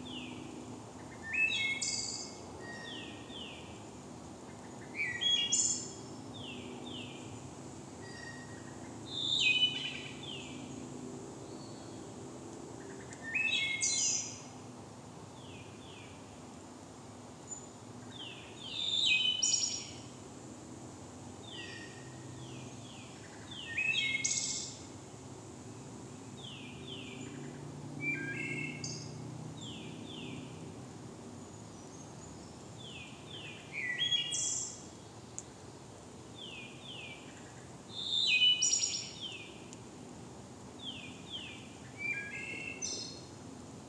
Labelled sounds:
Wood Thrush (Hylocichla mustelina)
- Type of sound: song